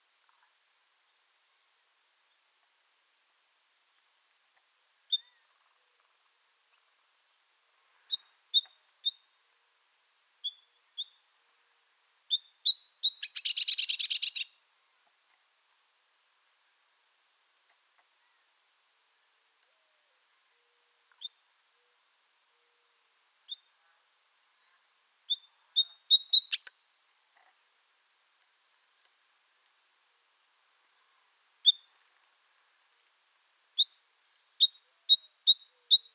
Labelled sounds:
Abert's Towhee (Melozone aberti)